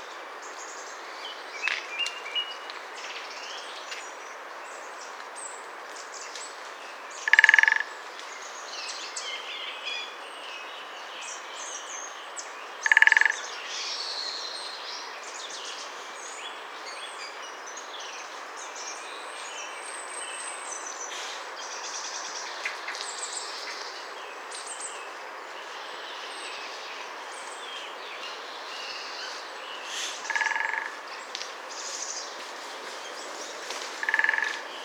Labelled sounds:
Great Spotted Woodpecker (Dendrocopos major)